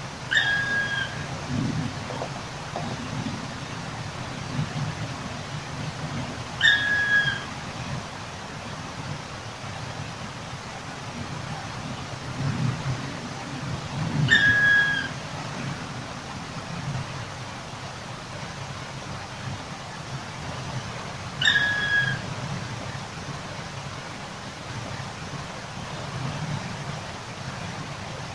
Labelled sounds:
Black Woodpecker (Dryocopus martius)